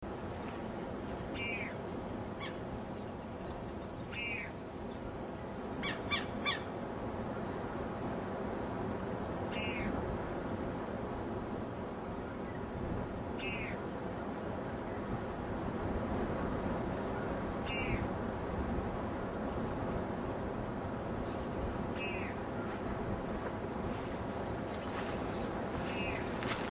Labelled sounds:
Suiriri Flycatcher (Suiriri suiriri)
- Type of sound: call
- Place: Barrancas, Lavalleja, Uruguay
- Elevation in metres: 00
- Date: 2008-08-31 9:15